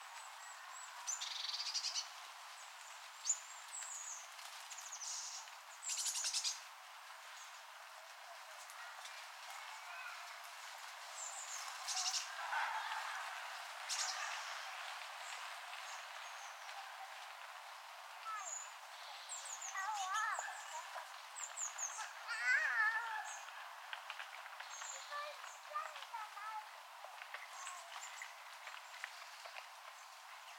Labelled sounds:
Eurasian Blue Tit (Cyanistes caeruleus)
- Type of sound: call
- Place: Augsburg, Haunstetten-Ost, Siebentischwald, Germany
- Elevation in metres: 500
- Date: 2015-08-19 09:00
- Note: at a tree-lined road, in hay meadows...before the edge of wood